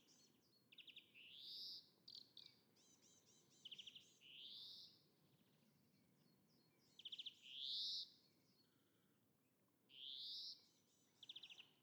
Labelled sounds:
European Greenfinch (Chloris chloris)
- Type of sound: song